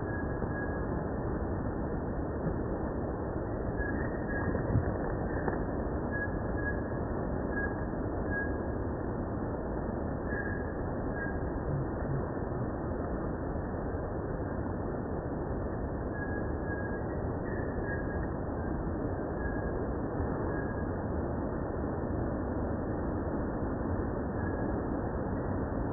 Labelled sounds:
Cape Batis (Batis capensis)
- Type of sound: call